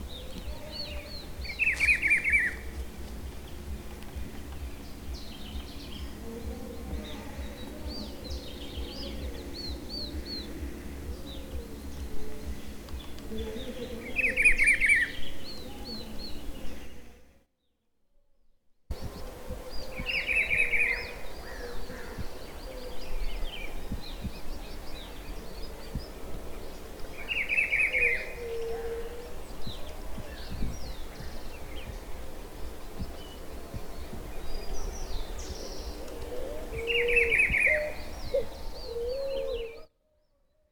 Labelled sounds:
Rufous-browed Peppershrike (Cyclarhis gujanensis)
- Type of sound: song
- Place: Victoria, Entre Ríos, Argentina
- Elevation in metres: 10
- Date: 2022-09-25 08:58
- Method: in the hand
- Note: Vocalizando en la parte alta de un Salix humboltiana. Singing in the canopy of a Salix humboltiana